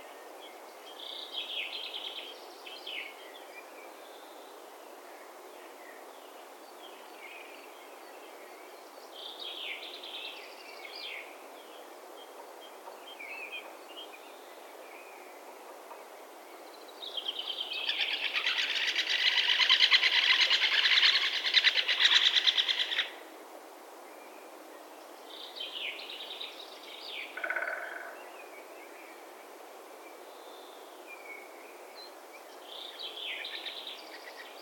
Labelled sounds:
Great Spotted Woodpecker (Dendrocopos major)